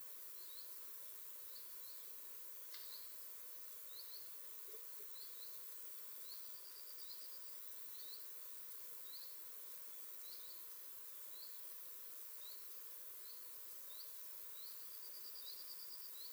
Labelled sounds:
Common Chiffchaff (Phylloscopus collybita)